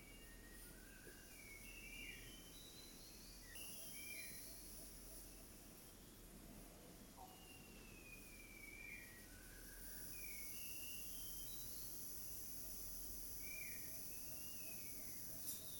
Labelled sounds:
Spotted Wood Kingfisher (Actenoides lindsayi)
- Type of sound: call